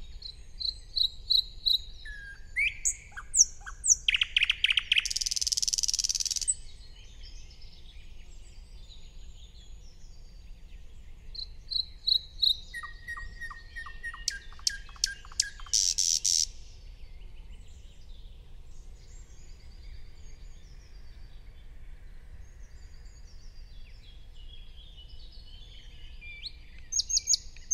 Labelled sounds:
Thrush Nightingale (Luscinia luscinia)
- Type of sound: song